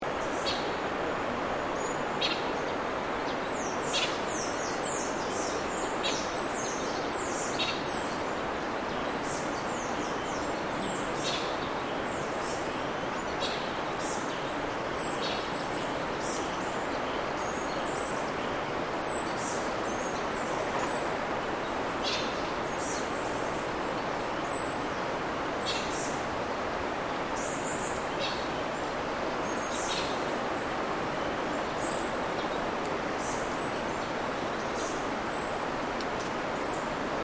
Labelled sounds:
Visayan Hornbill (Penelopides panini)
- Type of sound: call
- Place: Negros; Mt. Canlaon, Philippines
- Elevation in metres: 830
- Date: 2010-04-30
- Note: Previously published on AVoCet as AV10719. Certainty: 100%. ID determined by: not specifically indicated; recordist normally sees birds recorded and indicates if any question. GPS: estimate from Google Earth